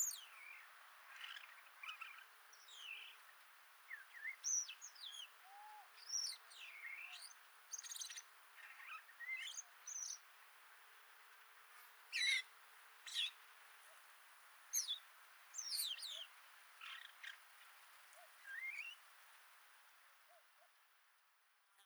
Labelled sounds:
Chestnut-bellied Starling (Lamprotornis pulcher)
- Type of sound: song